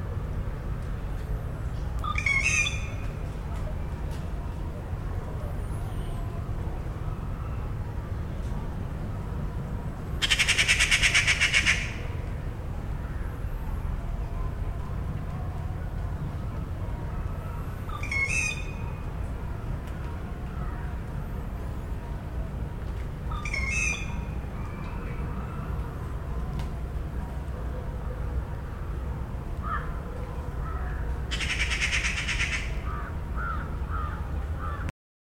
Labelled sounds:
Rufous Treepie (Dendrocitta vagabunda)
- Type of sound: call